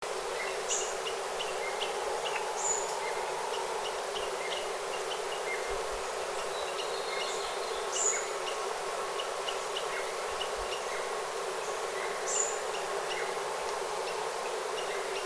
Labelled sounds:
Eared Pygmy Tyrant (Myiornis auricularis)
- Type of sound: call
- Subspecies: auricularis
- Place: Monte Alegre, Telêmaco Borba, Paraná, Brazil
- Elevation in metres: 850
- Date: 2015-07-23 07:00
- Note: FCF01462 - Fonoteca Casa da Floresta